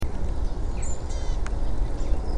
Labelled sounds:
Willow Tit (Poecile montanus)
- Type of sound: call
- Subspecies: kleinschmidti
- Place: Bagmere Nature Reserve, Cheshire, United Kingdom
- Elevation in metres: 70
- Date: 2018-03-16 10:00
- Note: Contact call between foraging pair